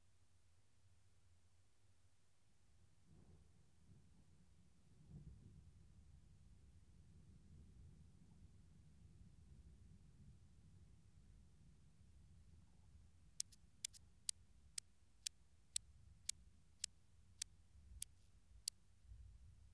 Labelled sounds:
Large Marsh Grasshopper (Stethophyma grossum)